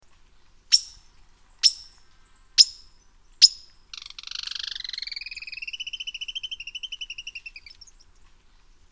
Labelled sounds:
Buffy Tuftedcheek (Pseudocolaptes lawrencii)
- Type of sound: call, song
- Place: Parque Nacional Tapanti, La Esperanza entrance, Cartago, Costa Rica
- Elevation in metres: 2700
- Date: 2011-02-09 09:40
- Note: in response to playback of XC71508. Normal call and agitated song from a bird that flew in close in response to playback